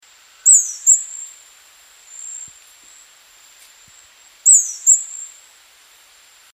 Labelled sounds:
White-throated Manakin (Corapipo gutturalis)
- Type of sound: call
- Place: Guyana Trail, Bolívar, Venezuela
- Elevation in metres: 170
- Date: 2009-03-24